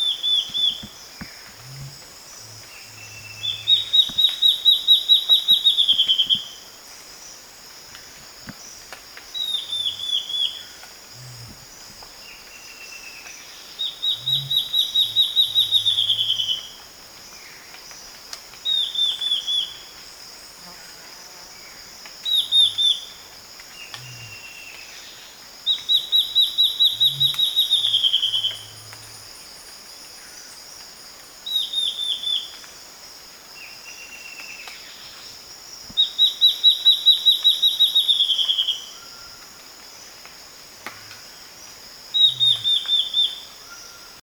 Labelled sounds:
Rufous-faced Antbird (Myrmelastes rufifacies)
- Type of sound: call, song
- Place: Cristalino Jungle Lodge-dry stream bed, Alta Floresta, Alta Floresta, State of Mato Grosso, Brazil
- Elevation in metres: 260
- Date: 2018-11-08 06:00
- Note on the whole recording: About 30ft away on the edge of a dry stream bed in understory of terra firme